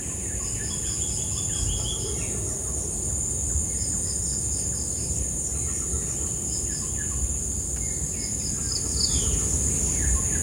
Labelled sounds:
Red-legged Crake (Rallina fasciata)
- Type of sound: call
- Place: Sibu Lake Garden, Bahagian Sibu, Sarawak, Malaysia
- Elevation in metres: 20
- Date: 2018-12-12 07:07
- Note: Bird was making a call that was low-pitched, it is virtually hard to listen, the recording was made louder. The subject's call is clearest at around 0:08